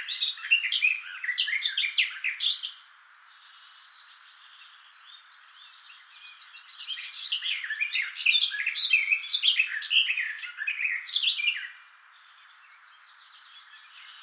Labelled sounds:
Garden Warbler (Sylvia borin)
- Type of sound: song